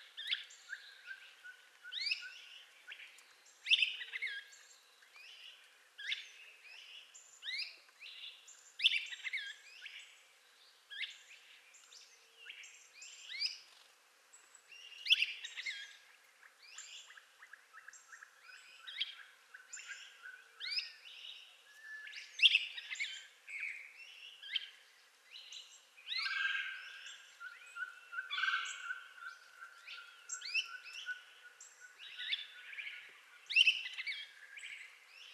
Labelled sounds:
Nutting's Flycatcher (Myiarchus nuttingi)
- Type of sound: dawn song